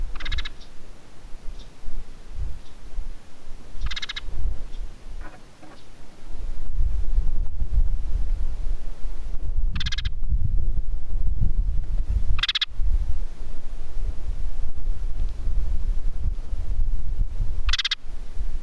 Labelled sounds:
Desert Sparrow (Passer simplex)
- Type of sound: call
- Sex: male
- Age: adult
- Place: Hassilabied, Errachidia Province, Drâa-Tafilalet, Morocco
- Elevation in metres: 750
- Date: 2022-04-15 18:00